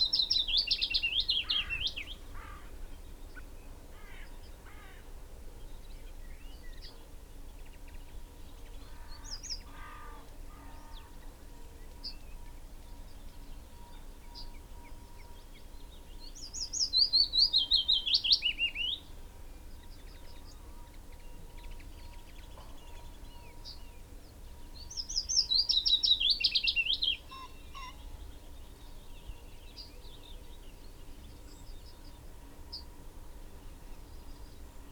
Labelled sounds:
Willow Warbler (Phylloscopus trochilus)
- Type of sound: song